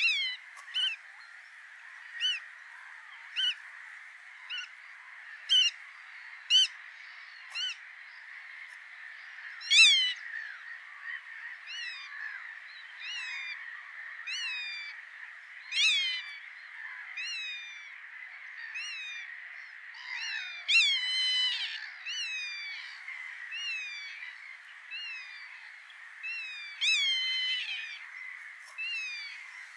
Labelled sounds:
Black-tailed Godwit (Limosa limosa)
- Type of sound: alarm call